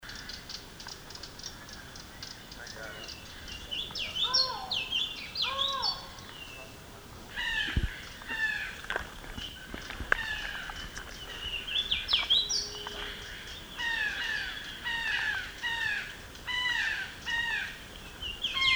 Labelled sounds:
Golden-crowned Warbler (Basileuterus culicivorus)
- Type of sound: call, song
- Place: Nacimiento area of Rio Sabinas, Tamaulipas, Mexico
- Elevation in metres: 200
- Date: 1991-08-04
- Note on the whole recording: Calls, song from birds in response to playback of Micrastur semitorquatus (in background)